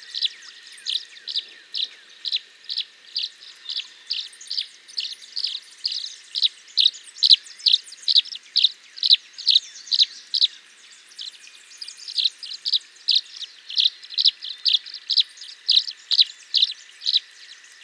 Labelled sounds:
Tree Swallow (Tachycineta bicolor)
- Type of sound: call